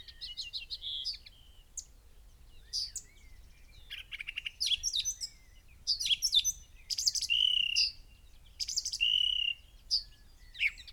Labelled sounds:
Song Thrush (Turdus philomelos)
- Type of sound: song
- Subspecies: clarkei
- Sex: male
- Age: adult
- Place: Ryedale District (near Helperthorpe), North Yorkshire, England, United Kingdom
- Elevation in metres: 90
- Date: 2021-05-17 07:03
- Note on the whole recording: Song thrush song ... dpa 4060s clipped to bag to Zoom H5 ... unattended extended unedited recording ... background noise ... bird moves to various song posts before returning